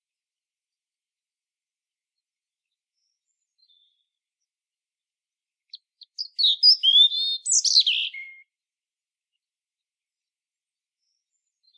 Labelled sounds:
European Robin (Erithacus rubecula)
- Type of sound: song